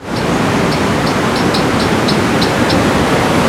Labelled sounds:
Peruvian Seaside Cinclodes (Cinclodes taczanowskii)
- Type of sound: call
- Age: juvenile
- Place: Playa La Herradura, Peru
- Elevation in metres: 3
- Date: 2019-11-10 11:00
- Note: Individual with visible juvenile plumage and commisure standing at the entrance of the nest calling fro a few seconds before flying out